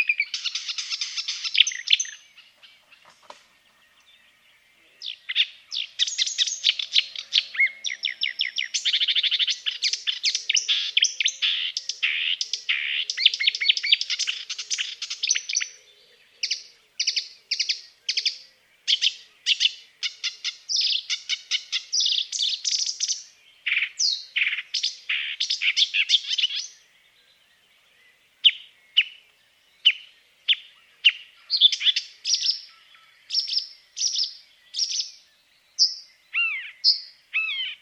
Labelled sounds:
Marsh Warbler (Acrocephalus palustris)
- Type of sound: song